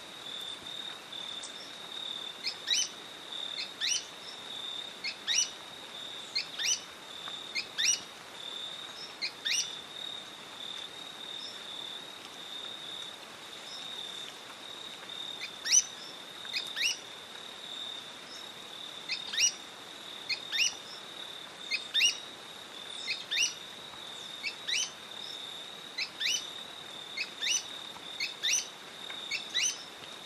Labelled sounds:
Azara's Spinetail (Synallaxis azarae)
- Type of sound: song